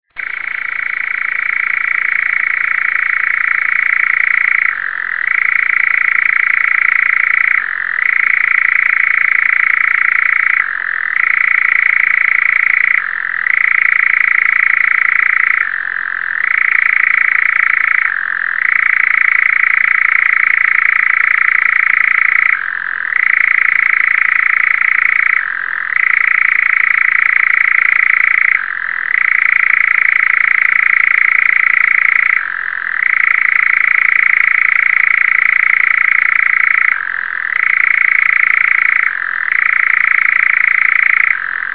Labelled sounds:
European Nightjar (Caprimulgus europaeus)
- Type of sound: song
- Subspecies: meridionalis
- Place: Ogledaloto, Strelcha, Pazardzhik Province, Bulgaria
- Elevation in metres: 600
- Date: 2014-07-02 21:28
- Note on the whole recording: Recording made with LG GSM